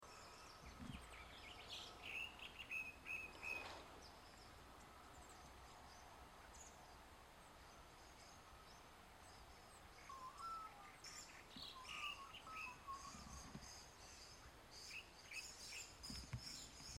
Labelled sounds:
Black-chinned Honeyeater (Melithreptus gularis)
- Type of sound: call
- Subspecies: gularis
- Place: Little River, Victoria, Australia
- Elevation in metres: 190
- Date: 2014-02-24 08:00
- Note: A bird calling while feeding high in the trees